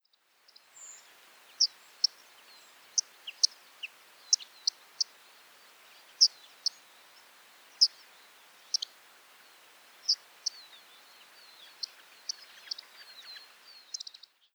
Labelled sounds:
Yellowhammer (Emberiza citrinella)
- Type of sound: flight call
- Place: Sääre, Saaremaa Parish, Saare maakond, Estonia
- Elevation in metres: 0
- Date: 2021-10-14 07:30